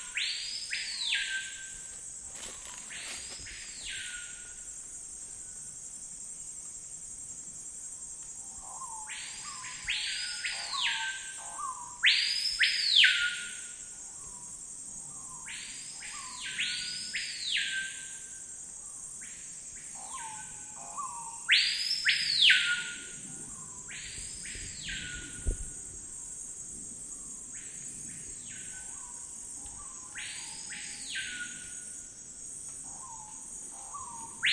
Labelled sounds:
Screaming Piha (Lipaugus vociferans)
- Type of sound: song